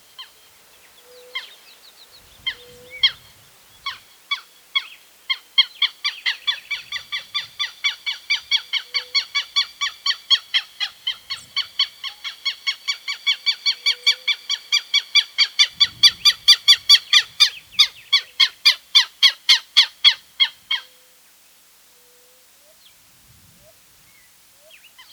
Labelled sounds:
Southern Lapwing (Vanellus chilensis)
- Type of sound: song